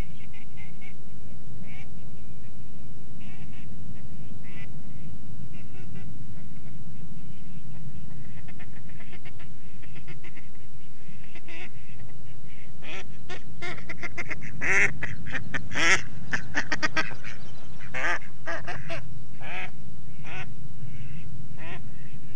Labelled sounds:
Mallard (Anas platyrhynchos)
- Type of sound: nocturnal flight call